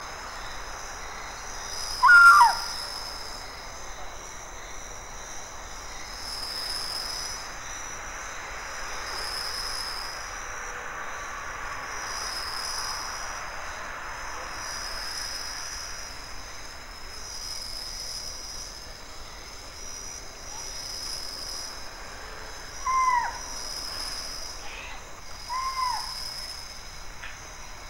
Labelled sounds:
Spectacled Owl (Pulsatrix perspicillata)
- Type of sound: call
- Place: Carajás, Salobo area, Pará, Brazil
- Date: 2005-01-21 19:00
- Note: ID certainty 100%. (Archiv. tape 357 side B track 8 seq. B)